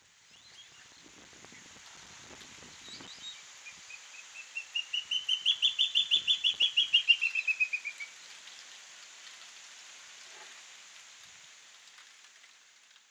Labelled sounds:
Senegal Thick-knee (Burhinus senegalensis)
- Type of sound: song
- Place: Bango, Saint-Louis, Senegal
- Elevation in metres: 0
- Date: 2014-05-10 20:00
- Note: Calling at dusk